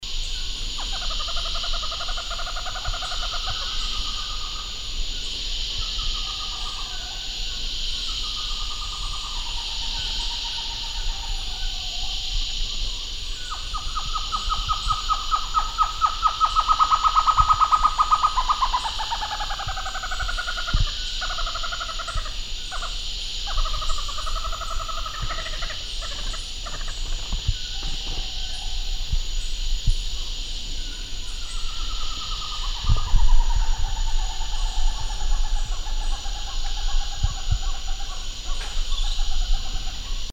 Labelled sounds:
Baird's Trogon (Trogon bairdii)
- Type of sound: call
- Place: El Chorogo, Puerto Armuelles, Chiriquí, Panama
- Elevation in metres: 550
- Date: 2014-03-05 09:30
- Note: Two birds, one a male, other unseen